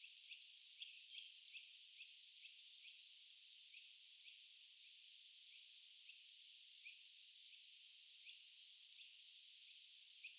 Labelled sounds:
European Robin (Erithacus rubecula)
- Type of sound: call